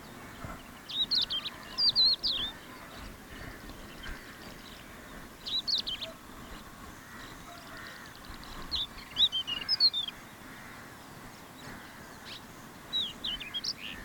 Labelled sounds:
Malabar Lark (Galerida malabarica)
- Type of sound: song
- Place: Baga Fields, Goa, India
- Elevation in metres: 3
- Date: 2010-01-08